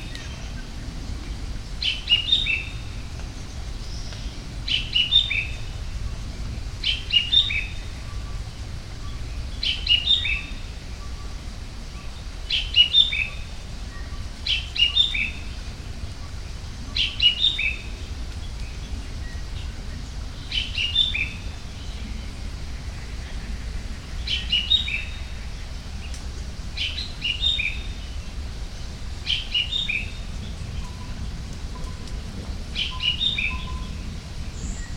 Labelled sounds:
Chestnut Bulbul (Hemixos castanonotus)
- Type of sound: song